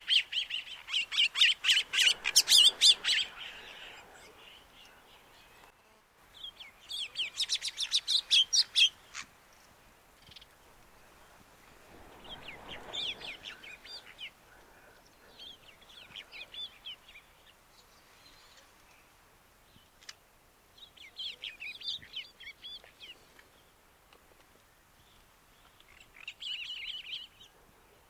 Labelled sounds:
Pied Starling (Lamprotornis bicolor)
- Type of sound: song
- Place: Overberg DC, Overberg District Municipality, Western Cape, South Africa
- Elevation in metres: 30
- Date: 2014-09-14 16:00
- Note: Small family party